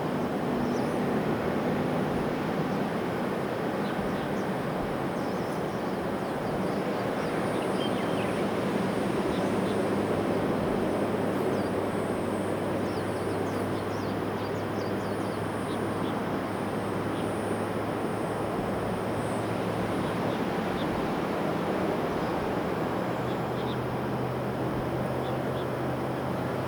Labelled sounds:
White Wagtail (Motacilla alba)
- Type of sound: call
- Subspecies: leucopsis
- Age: adult
- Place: Taiwan, Hualien County, Taiwan Province
- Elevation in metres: 20
- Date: 2021-05-15 09:09